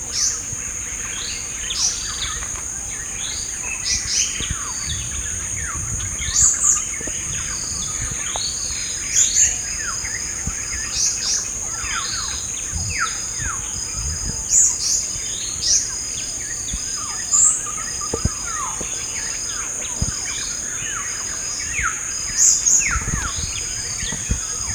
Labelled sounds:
Yellow-rumped Flowerpecker (Prionochilus xanthopygius)
- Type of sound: call
- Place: Rainforest Discovery Center, Sepilok, Sabah, Borneo, Malaysia
- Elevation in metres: 20
- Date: 2018-08-15 15:30